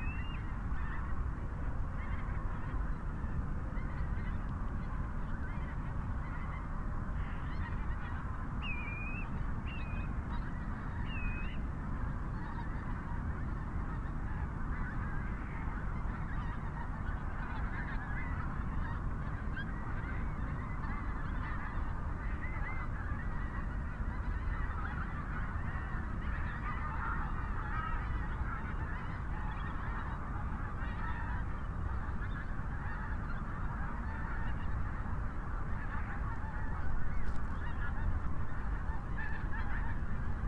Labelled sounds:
Pink-footed Goose (Anser brachyrhynchus)